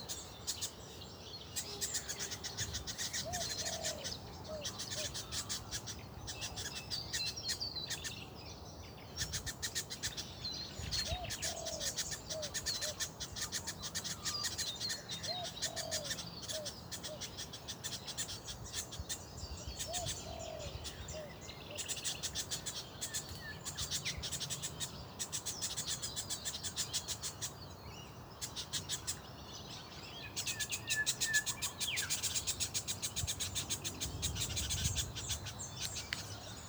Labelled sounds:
Brown Honeyeater (Lichmera indistincta)
- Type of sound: call